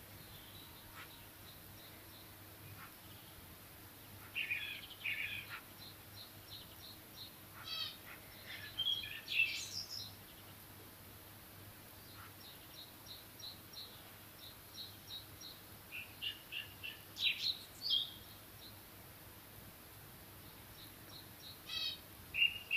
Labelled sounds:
Song Thrush (Turdus philomelos)
- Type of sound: subsong